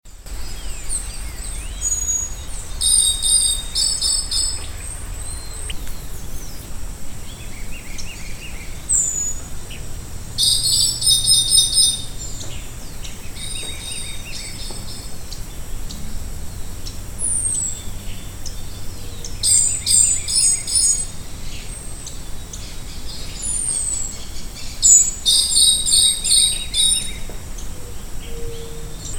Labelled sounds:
Blacksmith Thrush (Turdus subalaris)
- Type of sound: song
- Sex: male
- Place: Canela, Rio Grande do Sul, Brazil
- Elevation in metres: 800
- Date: 2008-01-11 09:00
- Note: Recorded in FLONA (National Forest) of Canela, near Canela, Rio Grande do Sul State, Brazil